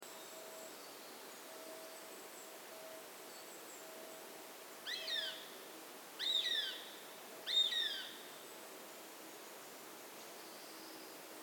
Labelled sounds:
Northern Goshawk (Accipiter gentilis)
- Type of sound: begging call
- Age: juvenile
- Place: Gemeinde Schlins (near Schlins), Feldkirch, Vorarlberg, Austria
- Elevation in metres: 600
- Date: 2015-07-12 08:30
- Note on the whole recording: 2 fledglings circa 100m from eyrie